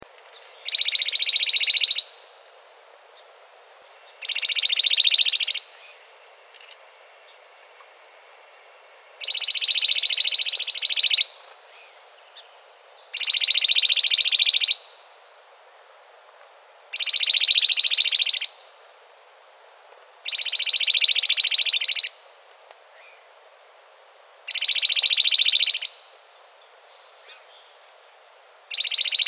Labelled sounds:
Juniper Titmouse (Baeolophus ridgwayi)
- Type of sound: song
- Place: Dinosaur National Monument, Colorado, United States
- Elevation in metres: 1800
- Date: 2007-03-31 11:15
- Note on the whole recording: same bird as XC 15220, 15222, and 15223; these different song types were given from different points on the bird's territory